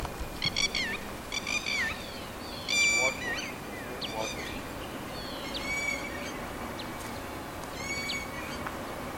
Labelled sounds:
Red-wattled Lapwing (Vanellus indicus)
- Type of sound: alarm call, call
- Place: Kampung Simpang Industrial estate, Kinta, Perak, Malaysia
- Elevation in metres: 60
- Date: 2013-08-30 14:00